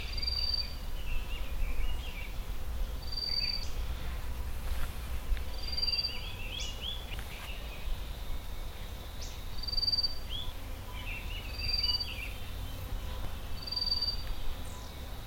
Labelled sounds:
Rufous-faced Warbler (Abroscopus albogularis)
- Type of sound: song
- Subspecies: fulvifacies
- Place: Chengdu Shi, Sichuan Sheng, China
- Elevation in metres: 1000
- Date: 2018-04-02 10:00